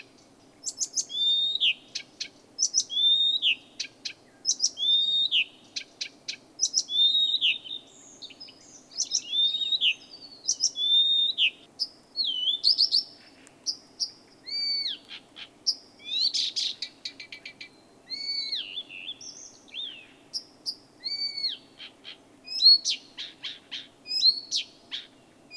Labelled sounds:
Blyth's Reed Warbler (Acrocephalus dumetorum)